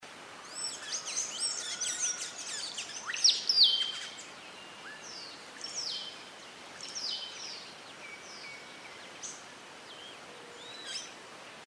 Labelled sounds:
Blue-grey Tanager (Thraupis episcopus)
- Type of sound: song
- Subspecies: quaesita
- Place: Carretera Limón - La Victoria, Macará, Loja, Ecuador
- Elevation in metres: 600
- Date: 2011-11-18 12:00